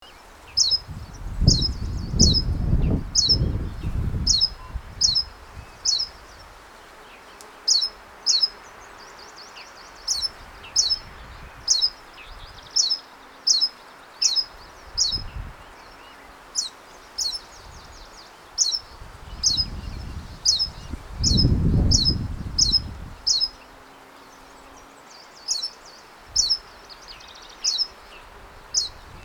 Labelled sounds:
Hume's Leaf Warbler (Phylloscopus humei)
- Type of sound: call
- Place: Wuling Shan Nature Reserve, Hebei Province, China
- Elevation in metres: 1800
- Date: 2014-05-30 08:00